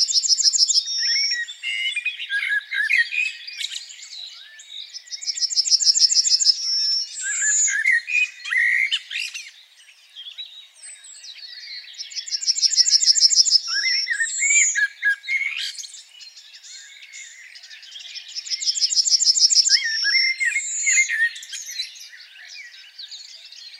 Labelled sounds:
Yellowhammer (Emberiza citrinella)
- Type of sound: song